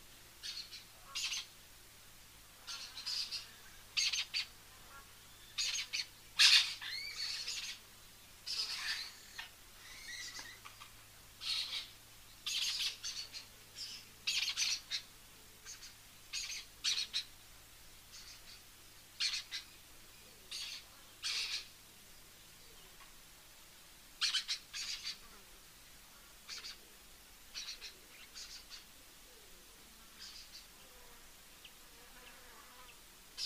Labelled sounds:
Lesser Kestrel (Falco naumanni)